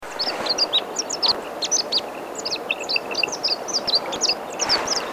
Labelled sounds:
Moustached Flowerpiercer (Diglossa mystacalis)
- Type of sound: call?
- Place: Satipo road, Junin, Peru
- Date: 2004-06-12